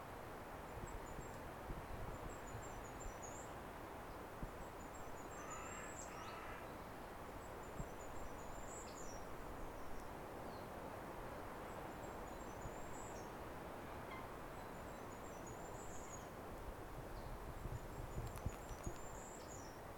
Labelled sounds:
Goldcrest (Regulus regulus)